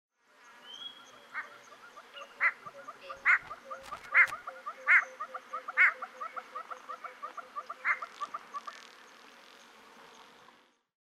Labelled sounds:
White-bellied Go-away-bird (Crinifer leucogaster)
- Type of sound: call
- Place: Sof Omar, Ethiopia
- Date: 2015-12-11 15:00